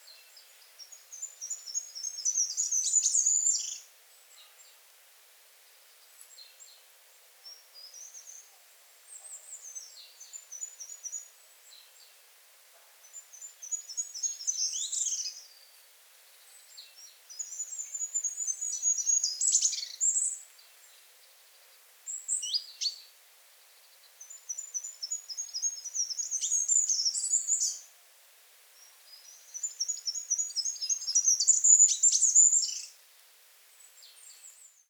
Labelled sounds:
Goldcrest (Regulus regulus)
- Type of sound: song
- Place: Saint-Léger-le-Guérétois, Creuse, Nouvelle-Aquitaine, France
- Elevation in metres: 600
- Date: 2020-03-06 15:00